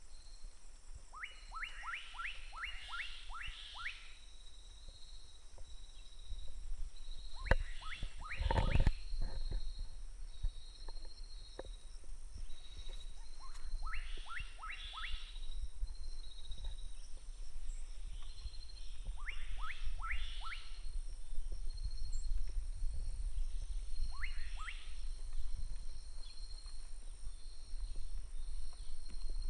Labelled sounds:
Black-capped Donacobius (Donacobius atricapilla)
- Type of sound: duet
- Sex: female, male
- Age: adult
- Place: Canaã dos Carajás, State of Pará, Brazil
- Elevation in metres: 700
- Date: 2024-02-22 17:30